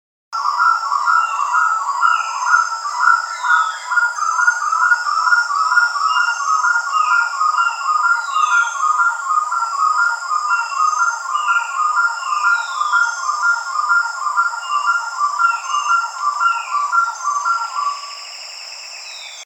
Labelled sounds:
Rufous-fronted Wood Quail (Odontophorus erythrops)
- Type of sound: song
- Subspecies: parambae
- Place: Rio Silanche, Pedro Vicente Maldonado, Pichincha, Ecuador
- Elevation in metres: 400
- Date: 2001-11-26 06:30
- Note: Probably several birds